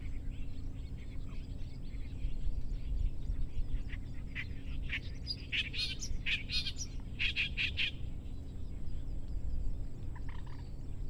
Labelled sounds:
Clamorous Reed Warbler (Acrocephalus stentoreus)
- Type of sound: song